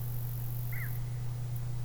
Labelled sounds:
Little Bittern (Ixobrychus minutus)
- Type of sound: nocturnal flight call
- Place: Presly, Cher, Centre-Val de Loire, France
- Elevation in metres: 200
- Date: 2021-08-10 01:53
- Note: Hello, An idea ? I think about Ixobrychus minutus, but not sure at all... Note : an Ardea cinerea flight just a few second before this call. Regards